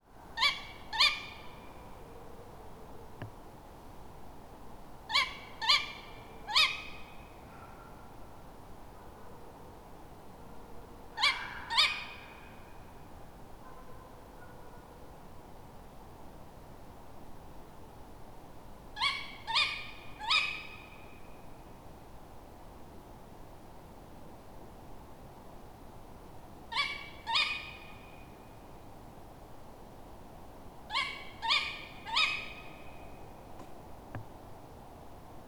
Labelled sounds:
Tawny Owl (Strix aluco)
- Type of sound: call
- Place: Saarde, Saarde Parish, Pärnu maakond, Estonia
- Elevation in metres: 60
- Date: 2023-09-25 05:30